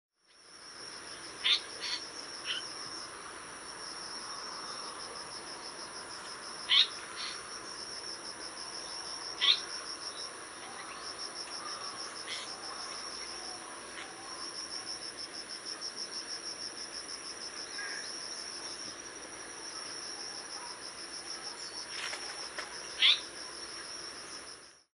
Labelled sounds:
Japanese Paradise Flycatcher (Terpsiphone atrocaudata)
- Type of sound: call
- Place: Banna Park, Ishigaki-jima, Japan
- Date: 2015-05-26 7:30